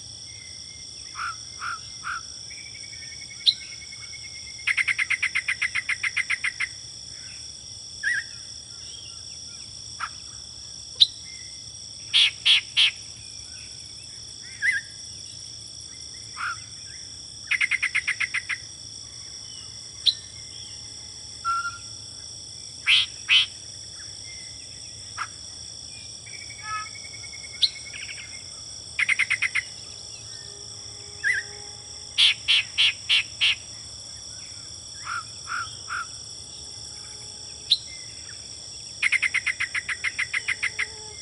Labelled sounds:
Yellow-breasted Chat (Icteria virens)
- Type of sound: song